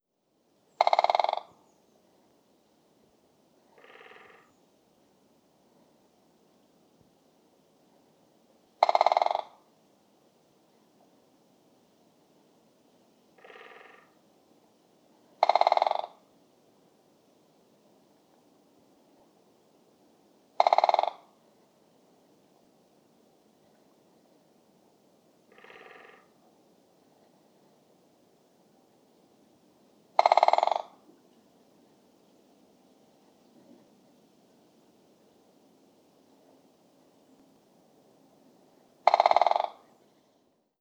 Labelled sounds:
Great Spotted Woodpecker (Dendrocopos major)
- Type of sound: drumming
- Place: Baggböle, Umeå, Västerbottens län, Sweden
- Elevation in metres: 10
- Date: 2021-02-22 09:00